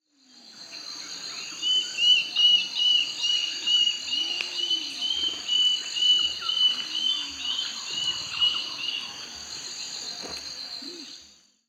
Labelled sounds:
Comb-crested Jacana (Irediparra gallinacea)
- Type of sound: call
- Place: Sweetwater Lake, Lakefield NP, Queensland, Australia
- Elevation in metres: 20
- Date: 2018-09-02 07:00